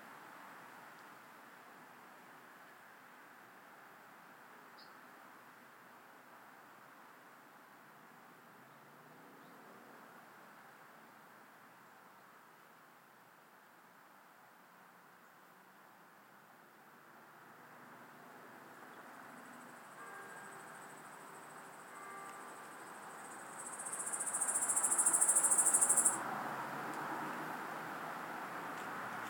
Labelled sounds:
Yellowhammer (Emberiza citrinella)